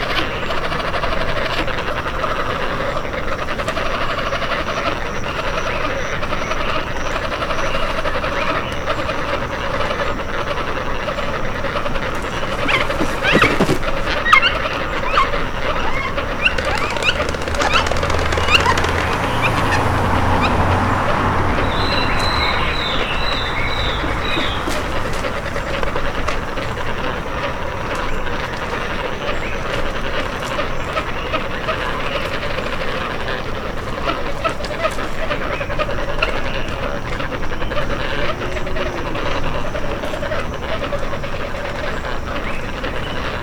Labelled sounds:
Marabou Stork (Leptoptilos crumenifer)
- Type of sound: call